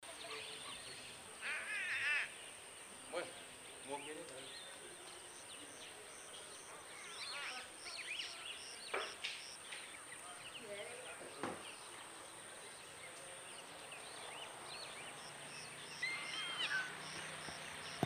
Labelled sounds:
Splendid Starling (Lamprotornis splendidus)
- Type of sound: call, song
- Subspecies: splendidus
- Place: Jinja, Busoga District, Uganda
- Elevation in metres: 1170
- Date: 2010-07-04 11:06